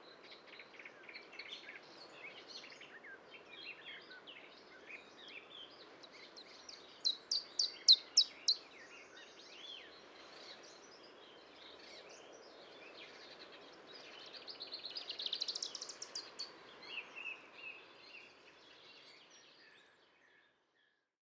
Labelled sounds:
Iberian Chiffchaff (Phylloscopus ibericus)
- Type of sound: song